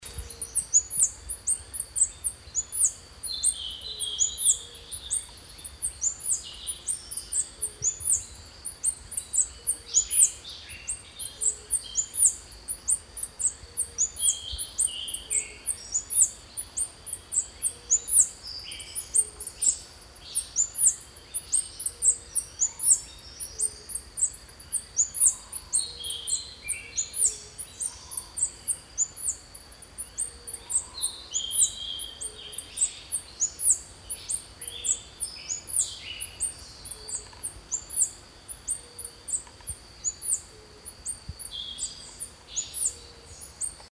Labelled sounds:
Sierra Nevada Brushfinch (Arremon basilicus)
- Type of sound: song
- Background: Turdus flavipes (song), Geotrygon linearis (song)
- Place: Magdalena: San Lorenzo ridge, Sierra Nevada de Santa Marta, Colombia
- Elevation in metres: 1550
- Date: 2007-02-15 08:00
- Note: Humid forest. Krabbe (2008) cut 3 Tape reference: A 605-620